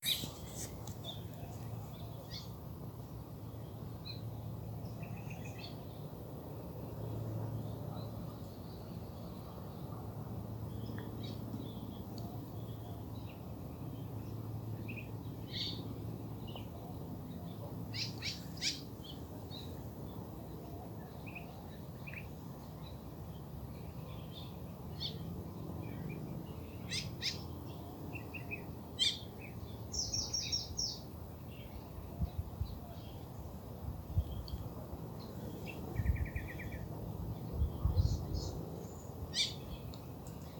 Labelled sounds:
White-breasted Woodswallow (Artamus leucorynchus)
- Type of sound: flight call
- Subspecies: leucopygialis
- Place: Charles Darwin University, Darwin Municipality, Northern Territory, Australia
- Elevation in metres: 10
- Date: 2021-05-27 16:19